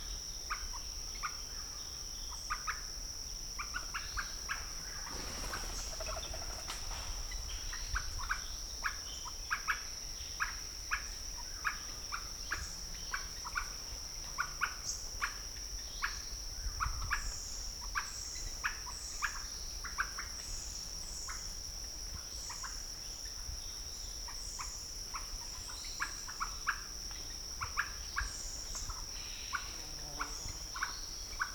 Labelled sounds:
Sao Tome Thrush (Turdus olivaceofuscus)
- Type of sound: call
- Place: Bom Successo, Sao Tome
- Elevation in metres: 1200
- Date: 2016-08-16 08:14
- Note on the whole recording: loud (alarm?) calls of ST Thrush (near nest). In forest above Bom Successo (on the trail towards Lagoa Amelia)